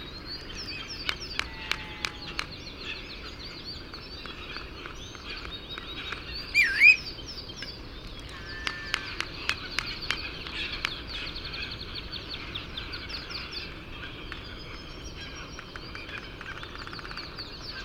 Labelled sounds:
Bristle-thighed Curlew (Numenius tahitiensis)
- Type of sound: call